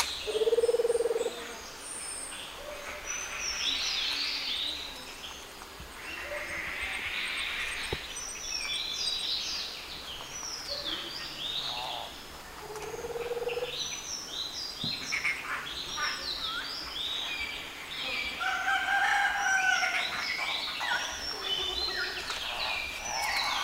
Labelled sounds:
Madagascar Hoopoe (Upupa marginata)